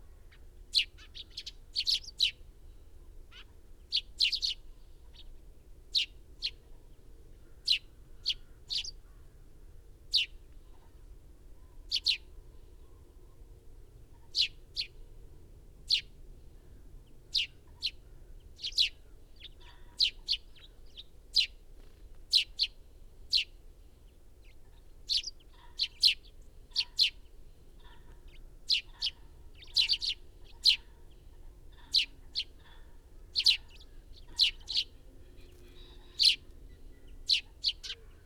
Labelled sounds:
Eurasian Tree Sparrow (Passer montanus)
- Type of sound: call